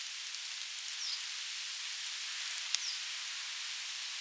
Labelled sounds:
Yellow-browed Warbler (Phylloscopus inornatus)
- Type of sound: aberrant, call
- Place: Saint-Pierre-Quiberon, Morbihan, Bretagne, France
- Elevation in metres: 10
- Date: 2019-10-26 15:00
- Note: An atypical mono-syllabic call. The bird has constantly calls like this during is 2 days stay. It was a classic green and yellow Yellow-browed warbler